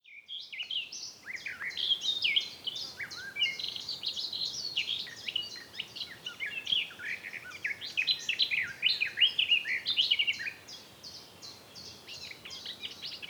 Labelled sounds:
Garden Warbler (Sylvia borin)
- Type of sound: song
- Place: Naturpark Stromberg-Heuchelberg, Baden-Württemberg, Germany
- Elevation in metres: 400
- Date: 2017-05-29 11:00
- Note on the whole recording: Mixed forest. High-pass filter 75 Hz 48 dB, 400 Hz 6 dB